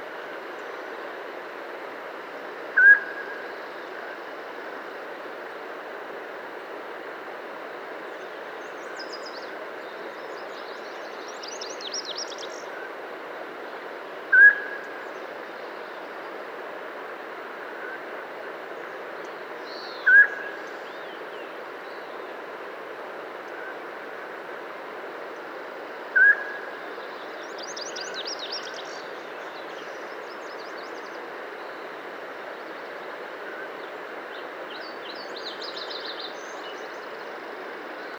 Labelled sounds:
Mountain Quail (Oreortyx pictus)